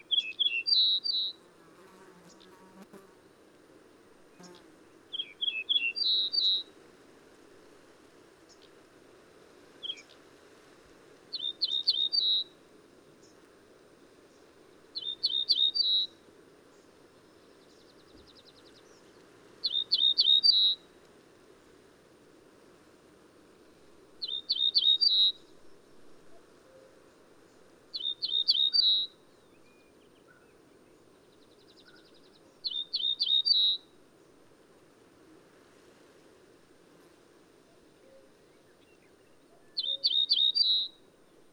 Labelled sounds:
Ortolan Bunting (Emberiza hortulana)